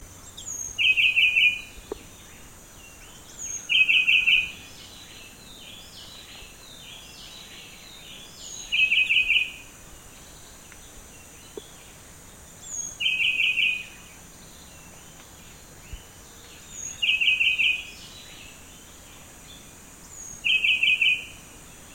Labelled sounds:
White-breasted Wood Wren (Henicorhina leucosticta)
- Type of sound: song
- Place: Oaxaca, Mexico
- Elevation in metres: 90
- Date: 2013-07-19 11:00